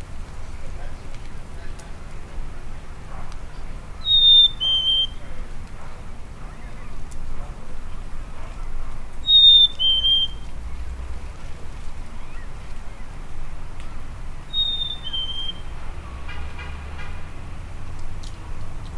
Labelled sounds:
Black-capped Chickadee (Poecile atricapillus)
- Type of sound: song